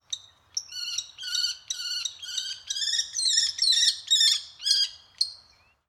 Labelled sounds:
Common Kestrel (Falco tinnunculus)
- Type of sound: call
- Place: Väster-Stormyran, Lycksele, Västerbottens, Sweden
- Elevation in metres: 460
- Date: 2020-05-26 06:00
- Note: Presumed breeding site